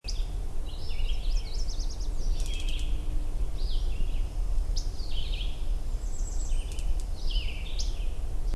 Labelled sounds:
Least Flycatcher (Empidonax minimus)
- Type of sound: call
- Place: Wood Buffalo (near Fort McMurray), Division No. 16, Alberta, Canada
- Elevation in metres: 260
- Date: 2014-06-06 06:00
- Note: "tic tic tic" sound at 2 and 7. No idea